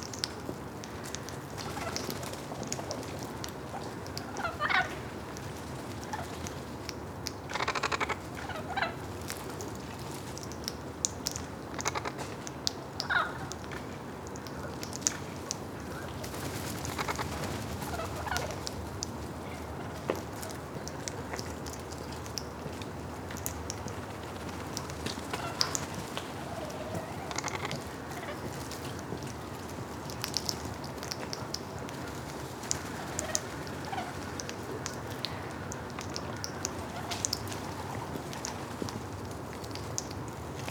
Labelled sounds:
Yellow-headed Amazon (Amazona oratrix)